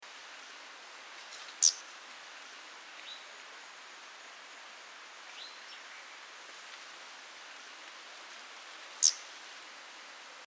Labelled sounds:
Scarlet-headed Flowerpecker (Dicaeum trochileum)
- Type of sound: call
- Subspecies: trochileum
- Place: Gerokgak, Kabupaten Buleleng, Bali, Indonesia
- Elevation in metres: 20
- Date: 2017-08-23 15:37
- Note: Same individual as XC413679